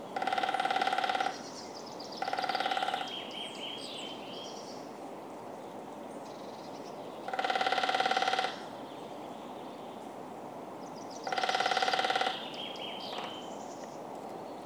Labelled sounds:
Lesser Spotted Woodpecker (Dryobates minor)
- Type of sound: drumming
- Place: Baggböle, Umeå, Västerbottens län, Sweden
- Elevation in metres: 10
- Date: 2017-04-08 08:30